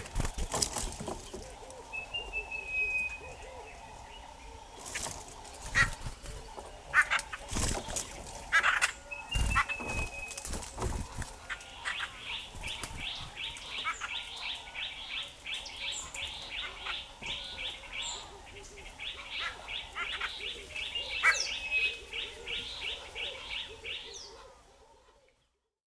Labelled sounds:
Terrestrial Brownbul (Phyllastrephus terrestris)
- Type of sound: call